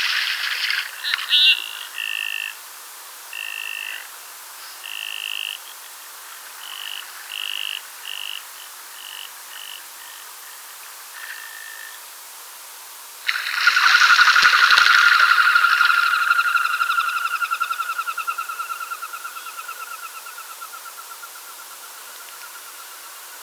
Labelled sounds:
Common Goldeneye (Bucephala clangula)